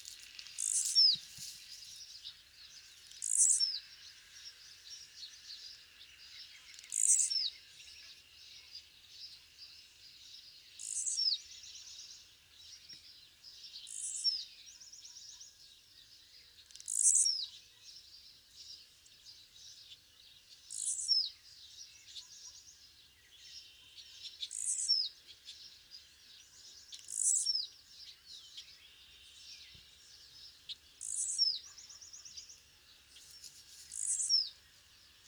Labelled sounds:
Blue-black Grassquit (Volatinia jacarina)
- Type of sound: song
- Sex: male
- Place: Guadalupe Hidalgo, San Lorenzo Cacaotepec, Oaxaca, Mexico
- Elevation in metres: 1600
- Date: 2021-05-10 07:30
- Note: wildtronics mono amplified. TAscam Dr05